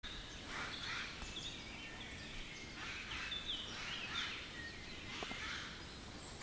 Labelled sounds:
Eurasian Jay (Garrulus glandarius)
- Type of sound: call
- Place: Rapino, Provincia di Chieti, Abruzzo, Italy
- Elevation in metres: 800
- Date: 2016-03-28 13:00
- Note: In the forest, in the national park of the Majella, in an area of large presence of pines. I think can be a corvid...but which?